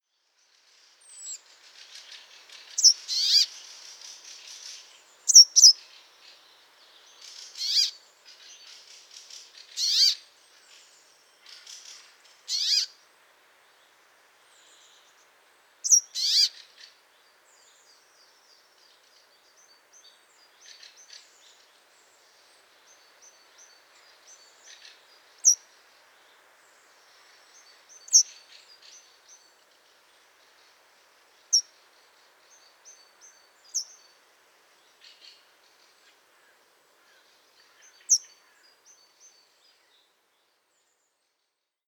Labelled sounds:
Brambling (Fringilla montifringilla)
- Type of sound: call
- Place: Staupshaugen, Levanger, Nord-Trøndelag, Norway
- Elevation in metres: 20
- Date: 2015-05-14 06:30